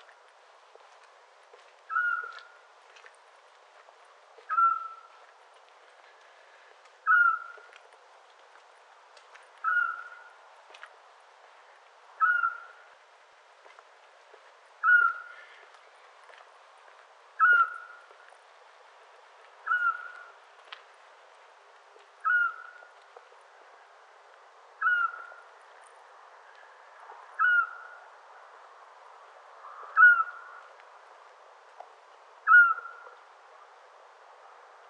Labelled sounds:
Eurasian Scops Owl (Otus scops)
- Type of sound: song